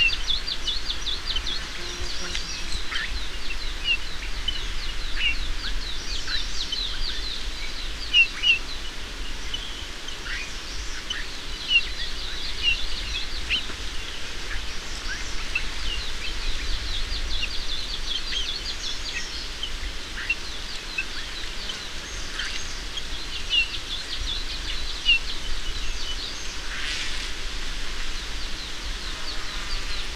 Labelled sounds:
Red-headed Bullfinch (Pyrrhula erythrocephala)
- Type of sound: call